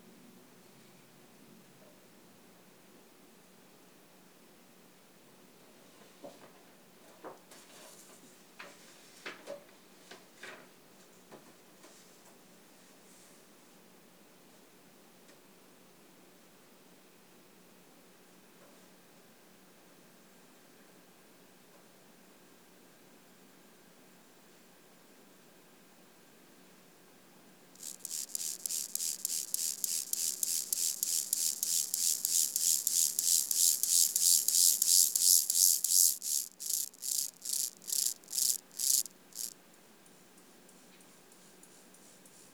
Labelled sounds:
Chorthippus mollis
- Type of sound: calling song